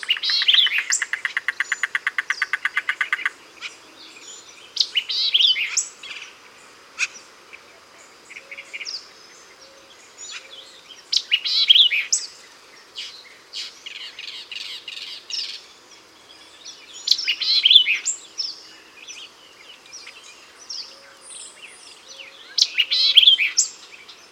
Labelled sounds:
Yellow-billed Cuckoo (Coccyzus americanus)